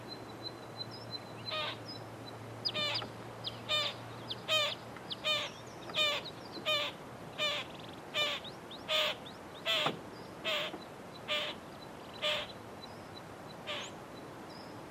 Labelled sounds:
Acacia Pied Barbet (Tricholaema leucomelas)
- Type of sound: call
- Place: Grahamstown, Western District, Eastern Cape, South Africa
- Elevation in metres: 550
- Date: 2017-10-01 07:00
- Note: One sequence of the call the Acacia Pied Barbet. This one sounds more 'nasal' than the regular ones. Recorded in a small drainage line in Acacia Karoo bush in spring